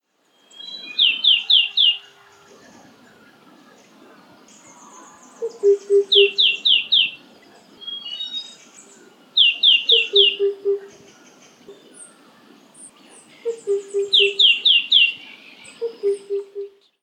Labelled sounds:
White-tailed Nuthatch (Sitta himalayensis)
- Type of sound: call
- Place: Pelling, West Sikkim, Sikkim, India
- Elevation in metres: 1300
- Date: 2022-04-28 17:30